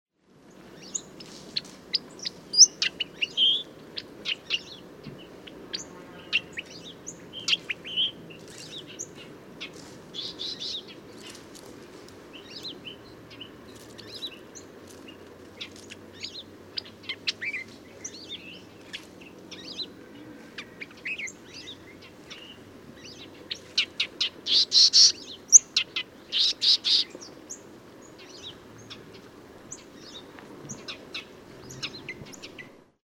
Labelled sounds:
White-backed Black Tit (Melaniparus leuconotus)
- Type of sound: song
- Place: Dinsho Headquarters, Ethiopia
- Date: 2015-12-09 16:00